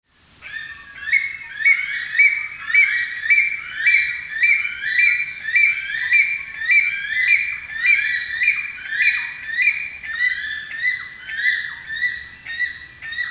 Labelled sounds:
Weka (Gallirallus australis)
- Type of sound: duet, song
- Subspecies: scotti
- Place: Kapiti Island, New Zealand
- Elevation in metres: 400
- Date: 2011-04-12 08:00
- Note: 2 birds duetting